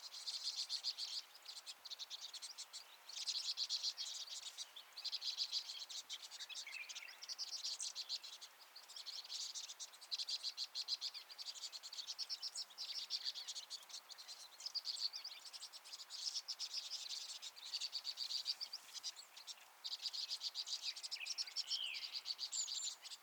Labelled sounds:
Vinous-throated Parrotbill (Sinosuthora webbiana)
- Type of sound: call